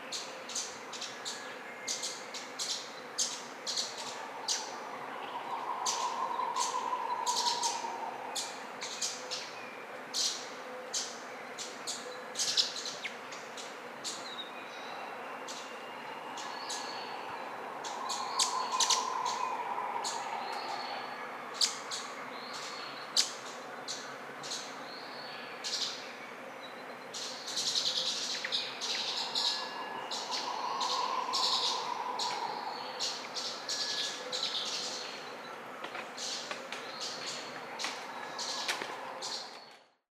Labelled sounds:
Black-throated Antbird (Myrmophylax atrothorax)
- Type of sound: alarm call
- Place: Sinop, Mato Grosso, Brazil
- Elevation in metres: 360
- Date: 2016-08-02 07:00